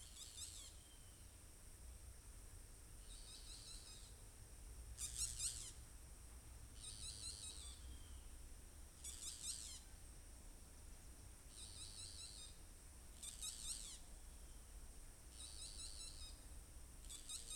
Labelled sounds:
Boat-billed Flycatcher (Megarynchus pitangua)
- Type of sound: song